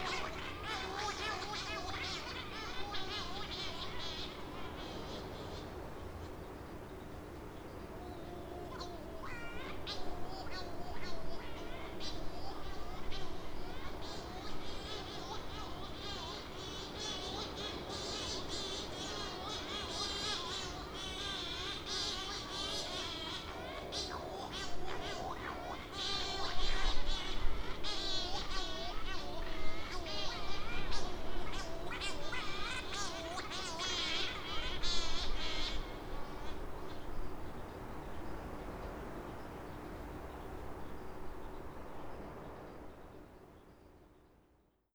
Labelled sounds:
Cory's Shearwater (Calonectris borealis)
- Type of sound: call